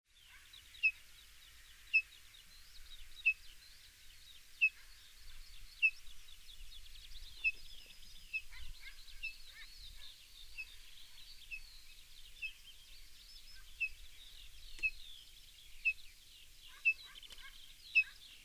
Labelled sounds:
Ortolan Bunting (Emberiza hortulana)
- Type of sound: alarm call
- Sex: male
- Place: Masovian Voivodeship, Poland
- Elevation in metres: 110
- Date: 2014-06-08 17:00
- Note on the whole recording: Low level alarm